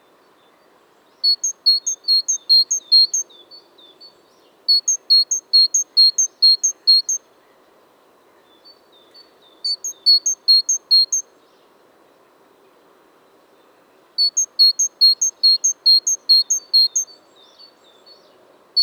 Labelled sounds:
Great Tit (Parus major)
- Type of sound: song